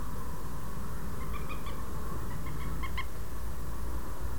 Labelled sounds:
Common Moorhen (Gallinula chloropus)
- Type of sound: flight call, nocturnal flight call
- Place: Great Britain (near Hunmanby), North Yorkshire, England, United Kingdom
- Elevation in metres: 60
- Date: 2021-02-27 01:38